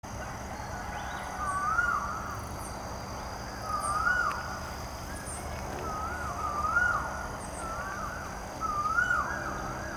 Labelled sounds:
Yellow-bellied Flowerpecker (Dicaeum melanozanthum)
- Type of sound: flight call
- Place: Tambon Nong Kae, Amphoe Hua Hin, Chang Wat Prachuap Khiri Khan, Thailand
- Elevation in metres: 20
- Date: 2016-01-17 09:30